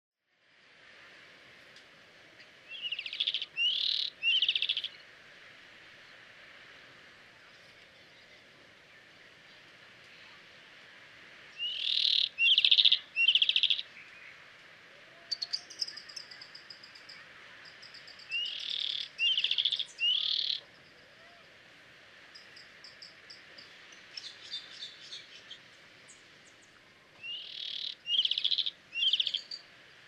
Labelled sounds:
Littoral Rock Thrush (Monticola imerina)
- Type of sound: song
- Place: Anakao, Toliara, Madagascar
- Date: 2012-10-18 11:00